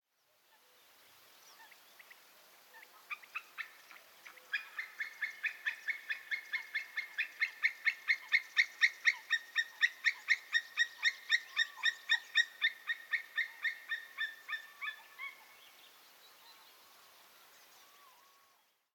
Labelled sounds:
White-tailed Eagle (Haliaeetus albicilla)
- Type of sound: flight call
- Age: adult
- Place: Skåraviken, Nyköping Municipality, Södermanlands län, Sweden
- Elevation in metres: 20
- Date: 2022-06-07
- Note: grabado en un bosquete en zona abierta cerca de una gran laguna